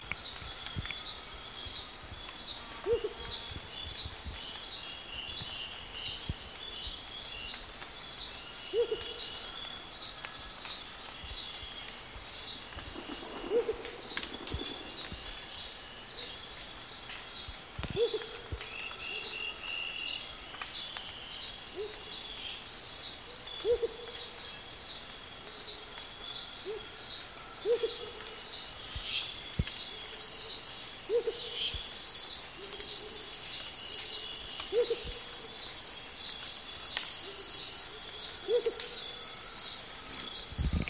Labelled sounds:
Amazonian Motmot (Momotus momota)
- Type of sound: song
- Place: Lower Rio Caura area, Bolivar 50 -, Venezuela
- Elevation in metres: 100
- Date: 1993-10-30